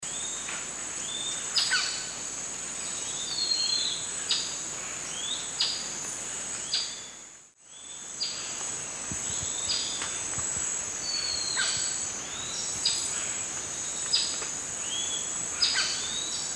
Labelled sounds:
Black-necked Red Cotinga (Phoenicircus nigricollis)
- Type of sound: call
- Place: Napo: 'Gareno (Guaponi) Lodge', Ecuador
- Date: 2004-07-11 15:45